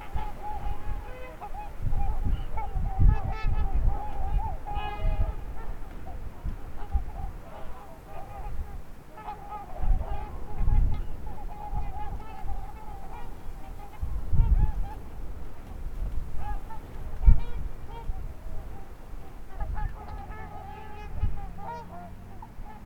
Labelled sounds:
Trumpeter Swan (Cygnus buccinator)
- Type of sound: call